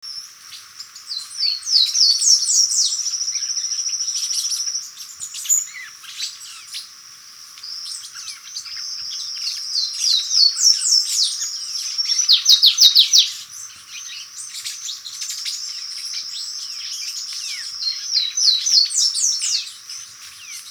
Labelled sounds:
Golden-crowned Warbler (Basileuterus culicivorus)
- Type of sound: call, song
- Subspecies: auricapilla
- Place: Darcinópolis, Darcinópolis, Tocantins, Brazil
- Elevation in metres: 300
- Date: 2019-02-18 05:30